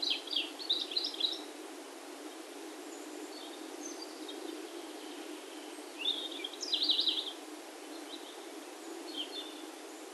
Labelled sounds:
European Robin (Erithacus rubecula)
- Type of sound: song